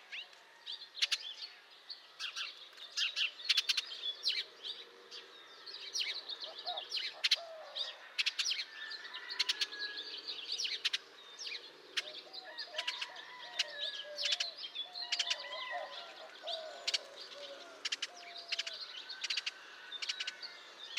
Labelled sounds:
Hooded Oriole (Icterus cucullatus)
- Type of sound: call